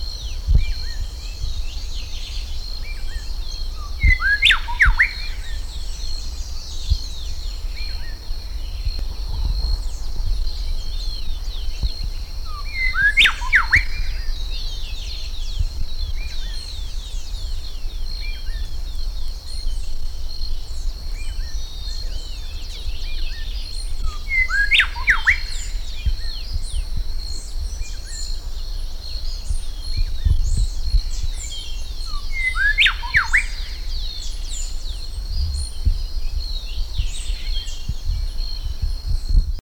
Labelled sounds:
Whiskered Wren (Pheugopedius mystacalis)
- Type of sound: song